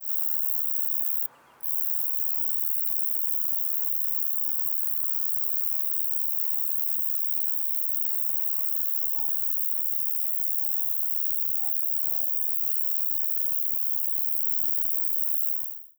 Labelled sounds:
Roesel’s Bush-cricket (Roeseliana roeselii)
- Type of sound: calling song
- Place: Cordes-sur-Ciel, Tarn, Occitanie, France
- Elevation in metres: 180
- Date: 2023-07-22 11:00
- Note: High-pass filtered. f3 + em258 module + vxlr pro